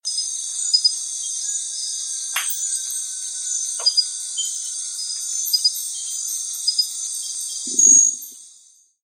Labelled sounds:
White-winged Potoo (Nyctibius leucopterus)
- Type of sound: song
- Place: Roura, Crique Saint-Georges, French Guiana
- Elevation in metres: 10
- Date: 2019-06-16 19:00
- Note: Near a small river, flooded forest